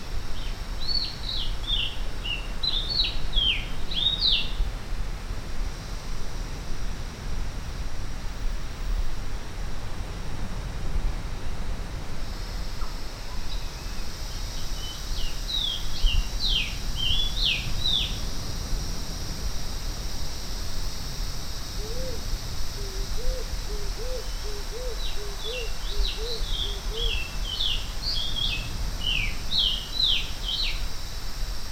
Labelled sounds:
Claret-breasted Fruit Dove (Ptilinopus viridis)
- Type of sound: song